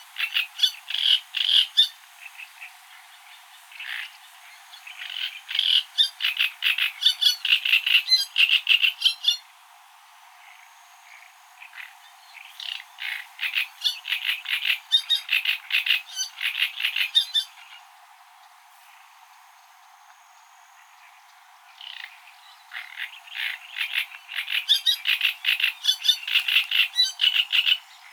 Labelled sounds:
Great Reed Warbler (Acrocephalus arundinaceus)
- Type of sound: song